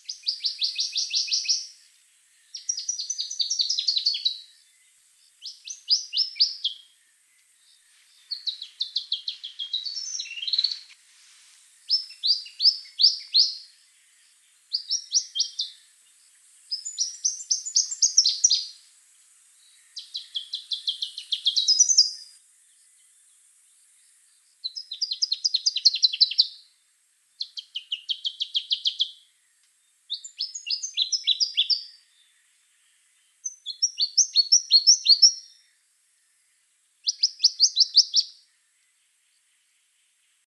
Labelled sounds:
Brown Woodland Warbler (Phylloscopus umbrovirens)
- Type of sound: song